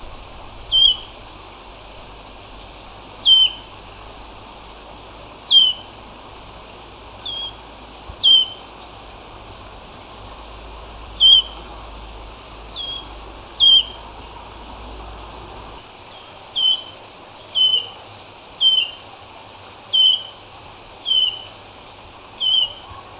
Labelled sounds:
Wood Warbler (Phylloscopus sibilatrix)
- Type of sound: call